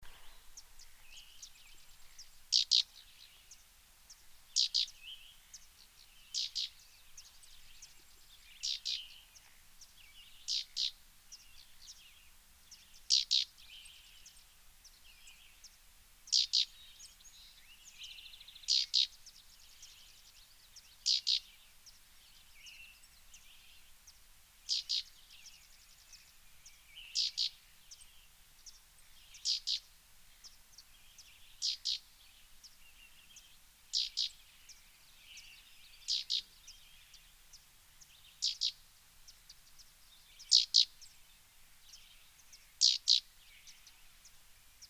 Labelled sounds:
Sedge Wren (Cistothorus stellaris)
- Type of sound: call
- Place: Lavell Township (near Zim), St. Louis County, Minnesota, United States
- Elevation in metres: 400
- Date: 2021-06-19 05:41